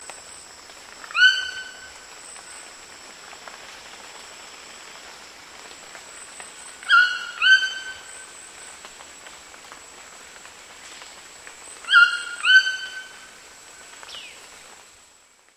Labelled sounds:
White-throated Toucan (Ramphastos tucanus)
- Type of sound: song
- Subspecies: tucanus
- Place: Reserve Naturelle Regionale Tresor, Roura, French Guiana
- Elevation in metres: 240
- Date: 2017-08-29 12:30
- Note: After the rain